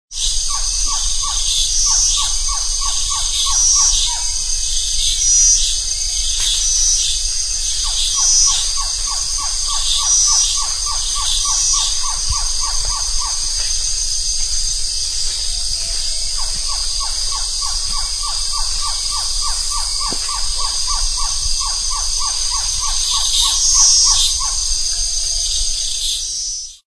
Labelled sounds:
Green-backed Trogon (Trogon viridis)
- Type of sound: song
- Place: Pantiacolla Lodge, Manu, Madre de Dios, Peru
- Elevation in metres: 450
- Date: 2010-09-11 15:40